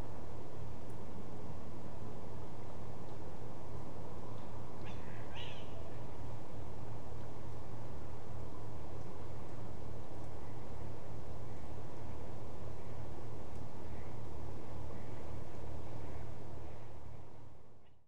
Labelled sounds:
Long-eared Owl (Asio otus)